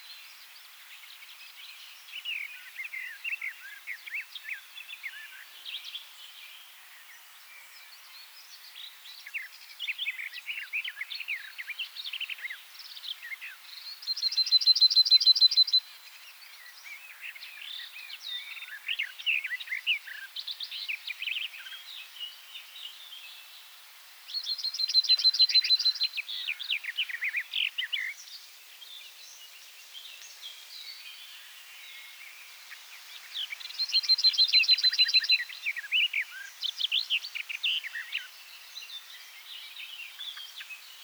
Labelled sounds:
Cirl Bunting (Emberiza cirlus)
- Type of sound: song